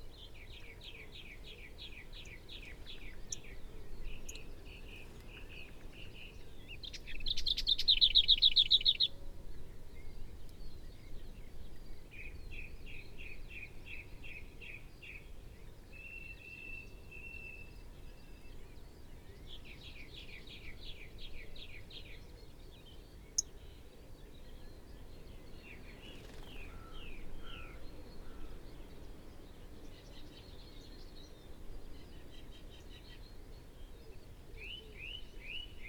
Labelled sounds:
Lesser Whitethroat (Curruca curruca)
- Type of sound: song